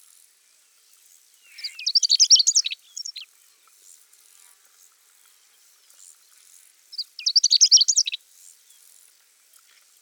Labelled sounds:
Chestnut-eared Bunting (Emberiza fucata)
- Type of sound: song
- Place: Torma Lake, Buryatia, Russian Federation
- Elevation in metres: 550
- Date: 2019-06-24 10:30